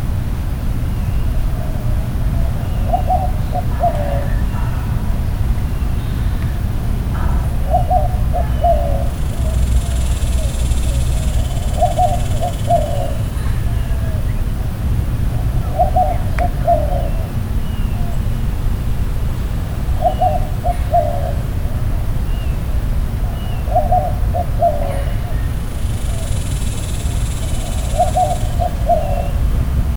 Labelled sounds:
White-winged Dove (Zenaida asiatica)
- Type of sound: song